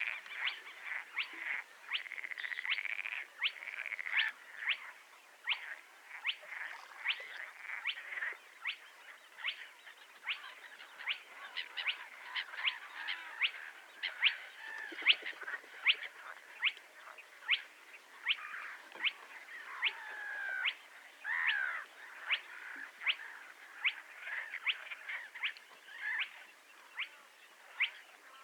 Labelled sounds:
Spotted Crake (Porzana porzana)
- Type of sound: song
- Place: Saint-Joachim, Loire-Atlantique, Pays de la Loire, France
- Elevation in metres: 0
- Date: 2019-06-09 01:00